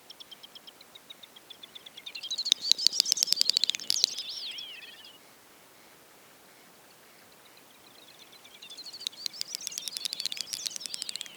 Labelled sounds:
Great Snipe (Gallinago media)
- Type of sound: song